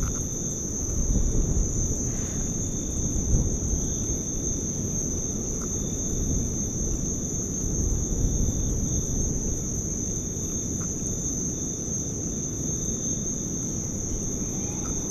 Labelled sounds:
Silver-Bell Cricket (Gryllodinus kerkennensis)
- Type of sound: calling song